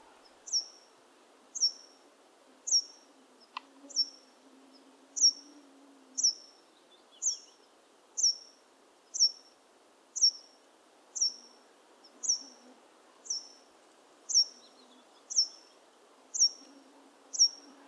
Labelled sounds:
Brambling (Fringilla montifringilla)
- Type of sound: alarm call
- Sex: male
- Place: Gridino, Kemsky District, Kareliya Republits, Russian Federation
- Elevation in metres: 20
- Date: 2019-07-07 16:30